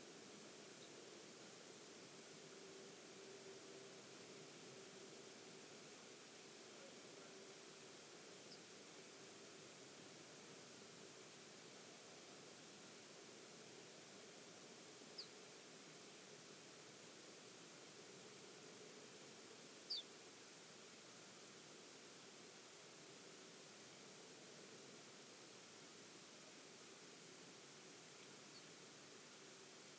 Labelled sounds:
Ortolan Bunting (Emberiza hortulana)
- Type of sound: nocturnal flight call
- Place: Jauche, Brabant Wallon, Wallonie, Belgium
- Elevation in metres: 100
- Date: 2022-08-29 02:36
- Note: Emberiza hortulana ?